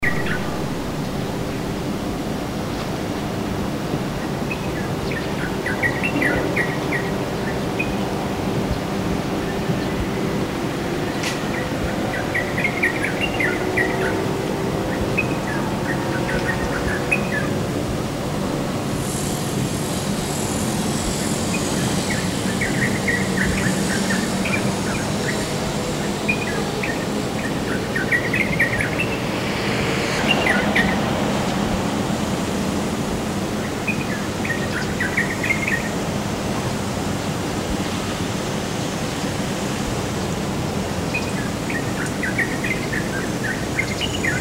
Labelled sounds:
Yellow-vented Bulbul (Pycnonotus goiavier)
- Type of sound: song
- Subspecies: gourdini
- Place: Kota Kinabalu, Sabah, Borneo, Malaysia
- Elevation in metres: 0
- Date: 2009-08-02
- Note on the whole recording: Recorded from the window of our hotel in KK hence the boat and traffic noise